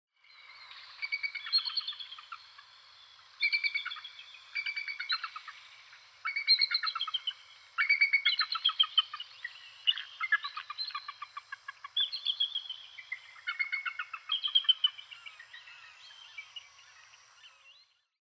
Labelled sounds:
Bald Eagle (Haliaeetus leucocephalus)
- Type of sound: call
- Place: Viera Wetlands, Florida, United States
- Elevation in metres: 10
- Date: 2013-09-21 08:25
- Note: perched on tree 100 meters from marsh